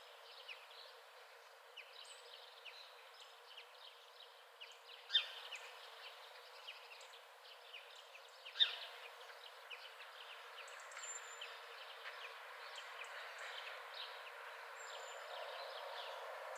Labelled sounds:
House Sparrow (Passer domesticus)
- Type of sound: call